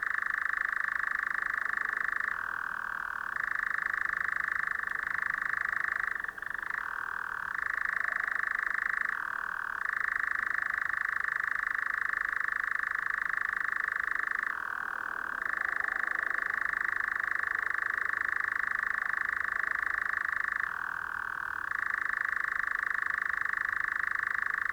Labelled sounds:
European Nightjar (Caprimulgus europaeus)